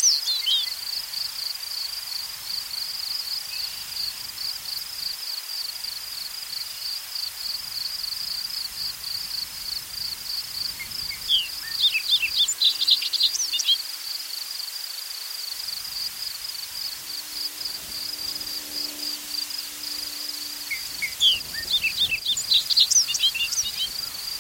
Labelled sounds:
Bobolink (Dolichonyx oryzivorus)
- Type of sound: song